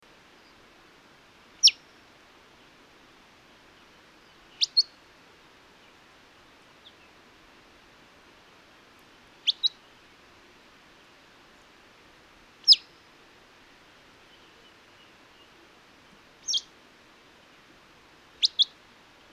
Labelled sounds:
Bristle-crowned Starling (Onychognathus salvadorii)
- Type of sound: call
- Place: Sof Omar, Ethiopia
- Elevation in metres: 1200
- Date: 2015-01-01 08:20
- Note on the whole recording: natural vocalizations; calls from a trio of birds perched near the top of a medium-height tree in dense thornscrub on a steep slope. The last few calls in the cut given as they flew off